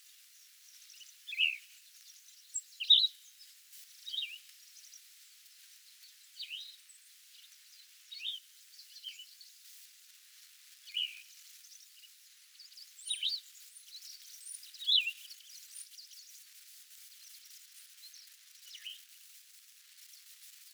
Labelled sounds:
Cassin's Vireo (Vireo cassinii)
- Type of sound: song